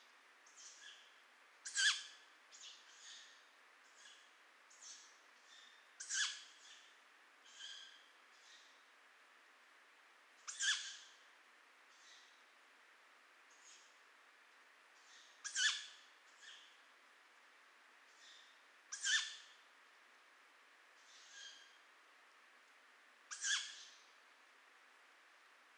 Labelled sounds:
Tawny Owl (Strix aluco)
- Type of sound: begging call